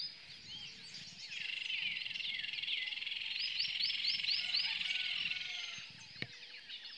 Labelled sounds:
Red-crowned Woodpecker (Melanerpes rubricapillus)
- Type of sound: song
- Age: adult
- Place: Santa Ana (near Machuruca), Carirubana, Falcón, Venezuela
- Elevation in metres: 360
- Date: 2022-09-24 07:00